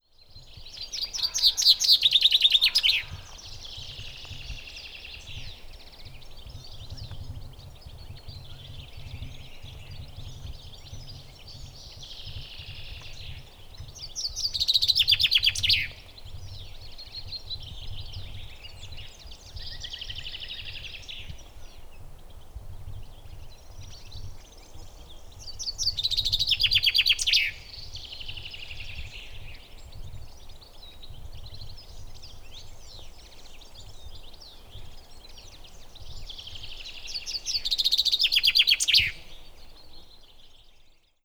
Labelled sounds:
Common Chaffinch (Fringilla coelebs)
- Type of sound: song
- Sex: male
- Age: adult
- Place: Tierra de Campos (near San Pedro de Latarce), Valladolid, Castile and León, Spain
- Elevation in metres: 750
- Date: 2024-03-12 14:30
- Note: Singing from a Pinus pinea. Several males singing at the same time